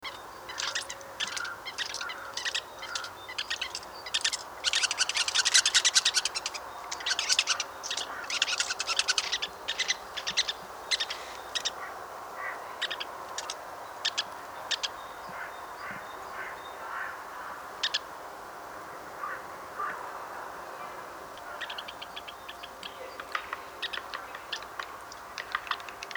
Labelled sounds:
Lesser Spotted Woodpecker (Dryobates minor)
- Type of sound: agitated calls of a pair
- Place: Kalmthoutse Heide (Noord), Belgium
- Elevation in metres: 20
- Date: 2018-02-17